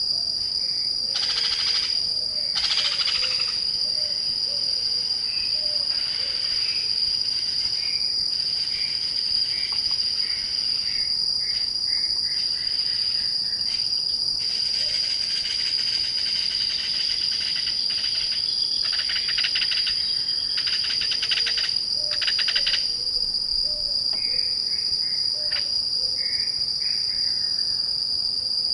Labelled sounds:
Ringed Kingfisher (Megaceryle torquata)
- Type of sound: flight call, song
- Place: Pilcomayo, Formosa, Argentina
- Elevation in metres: 80
- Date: 2018-04-19 08:00